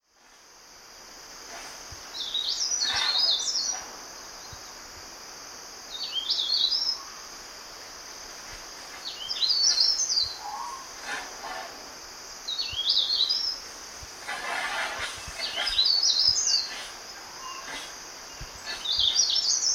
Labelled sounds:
Numfor Leaf Warbler (Phylloscopus maforensis)
- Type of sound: song
- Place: Arfak Mountains, Vogelkop, Papua, Indonesia
- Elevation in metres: 1400
- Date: 2018-02-27 11:00